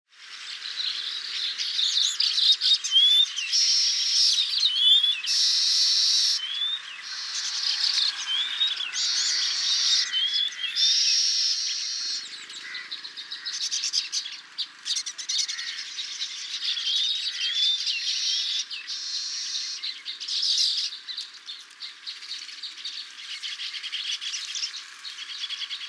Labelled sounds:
Baya Weaver (Ploceus philippinus)
- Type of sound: song
- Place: Near Nadukani, Ernakulam County, Kerala, India
- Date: 2017-04-10 15:20